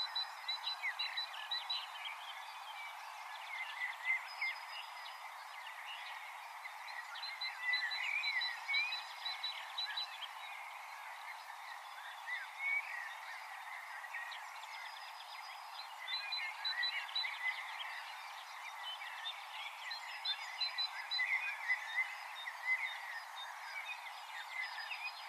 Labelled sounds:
Great Tit (Parus major)
- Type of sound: song